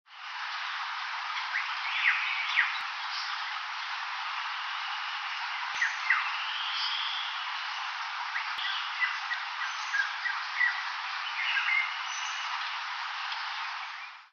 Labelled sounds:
Yellow-lored Bristlebill (Bleda notatus)
- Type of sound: song
- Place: Gwassi Hills, Kenya
- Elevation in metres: 1880
- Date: 2014-11-02 09:00
- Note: This is the call described in Birds of Africa as "a brief refrain of 5-6 pleasant, fluty notes without set form" (0:08). In this example, it is initiated with some typical "tchu-tchu" notes and ends with a characteristic hiccup "chu-wick" matching very closely with birds from Minziro Forest (eg. Macaulay LNS45747 at 23sces). There is also a good set of homologous notes in XC99269 at 35secs. Not known in Kenya and yet to be assessed by rarities committee. Birds here could comprise an undescribed ssp. See XC313987 for song. Understory of humid remnant streamside forest. Consistent differences in general "voice" between birds here and elsewhere include higher pitch, slower speed and overall less "aggressive and forceful" tone to notes